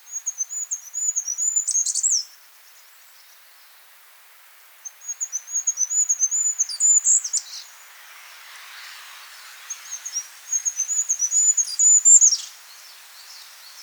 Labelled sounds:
Goldcrest (Regulus regulus)
- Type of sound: song